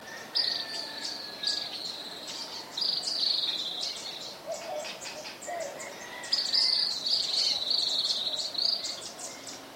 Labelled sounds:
Tropical Kingbird (Tyrannus melancholicus)
- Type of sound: song
- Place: Chinandega, Chinandega, Nicaragua
- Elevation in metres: 60
- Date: 2016-11-25 06:00